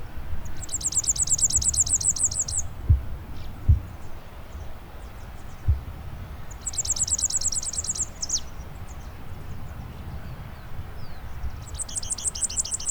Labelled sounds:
Grassland Yellow Finch (Sicalis luteola)
- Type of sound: song
- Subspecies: bogotensis
- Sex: male
- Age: adult
- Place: Ecoparque Sabana, Colombia
- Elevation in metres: 2600
- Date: 2019-03-25 08:00